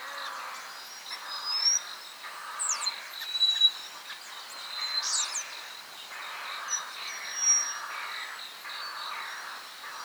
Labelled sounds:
Rufous-headed Tailorbird (Phyllergates heterolaemus)